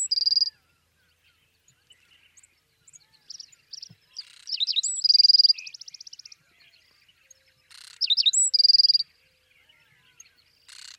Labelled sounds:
Black-throated Sparrow (Amphispiza bilineata)
- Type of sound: dawn song